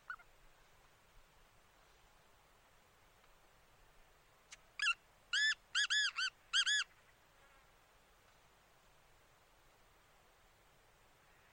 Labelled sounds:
Black Francolin (Francolinus francolinus)